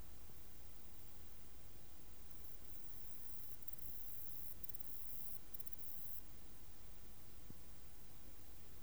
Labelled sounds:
Blackish Meadow Katydid (Conocephalus semivittatus)
- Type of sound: calling song
- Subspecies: semivittatus
- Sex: male
- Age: adult
- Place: New South Wales, Sydney, Australia
- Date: 1983-02-05 19:00
- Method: studio recording
- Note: Filename: cose8217_125.wav; light: position-detection lamp?; tape no.: R83-1; freisitzend, Mikroentfernung 8 cm; im Hintergrund CH4169 (Conocephalus albescens) singend (alternierend)